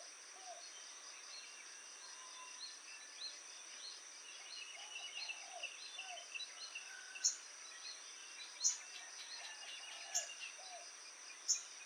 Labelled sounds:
Olive-backed Sunbird (Cinnyris jugularis)
- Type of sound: song